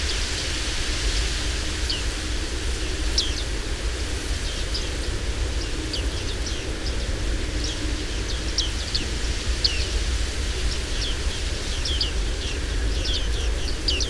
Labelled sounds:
Bearded Reedling (Panurus biarmicus)
- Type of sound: call